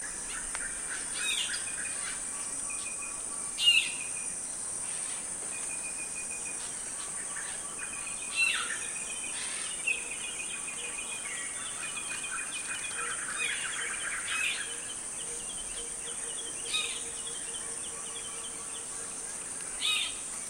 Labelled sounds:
Copper-tailed Starling (Hylopsar cupreocauda)
- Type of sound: call
- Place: Parc National du Banco, Ivory Coast
- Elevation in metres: 30
- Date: 2016-11-19 08:15
- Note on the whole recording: Various contact calls between 2 birds while foraging